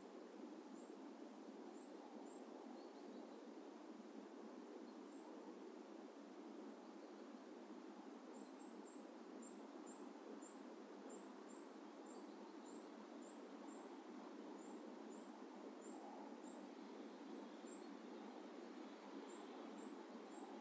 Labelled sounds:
Goldcrest (Regulus regulus)
- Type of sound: call